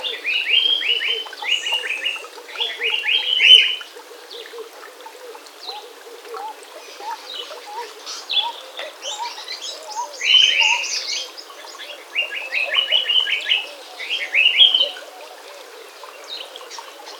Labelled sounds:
African Paradise Flycatcher (Terpsiphone viridis)
- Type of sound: call
- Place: City of Matlosana (near Klerksdorp), Southern DC, North West, South Africa
- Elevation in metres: 1300
- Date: 2020-11-15 15:00